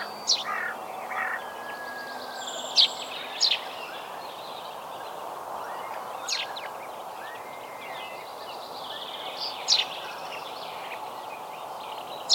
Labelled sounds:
Eurasian Tree Sparrow (Passer montanus)
- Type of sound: song